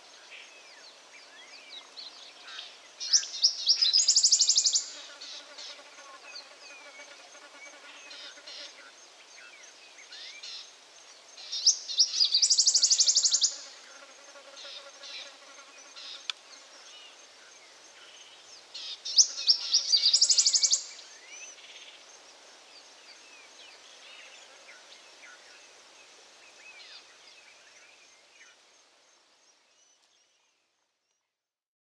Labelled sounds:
White-bellied Sunbird (Cinnyris talatala)